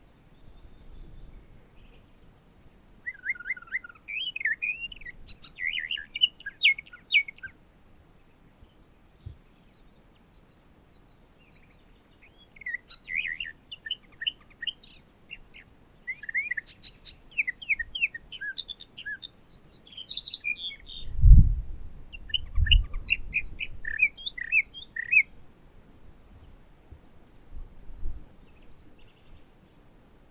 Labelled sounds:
Eastern Orphean Warbler (Curruca crassirostris)
- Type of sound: song